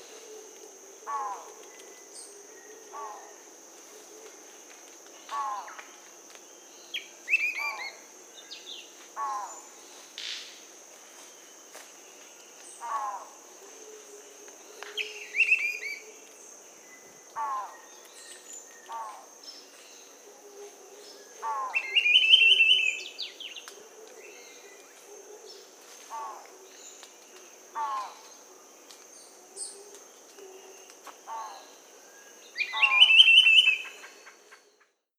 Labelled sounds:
Bright-rumped Attila (Attila spadiceus)
- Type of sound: song